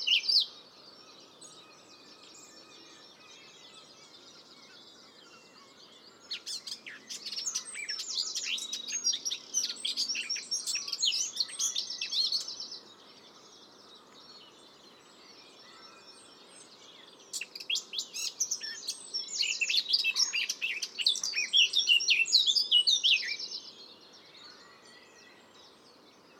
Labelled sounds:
Eurasian Blackcap (Sylvia atricapilla)
- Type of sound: song